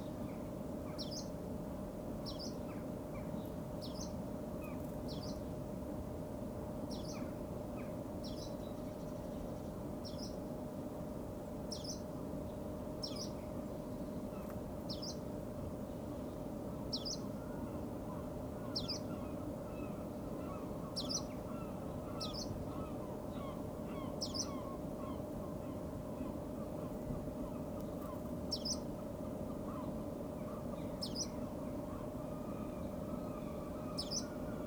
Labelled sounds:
Hume's Leaf Warbler (Phylloscopus humei)
- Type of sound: call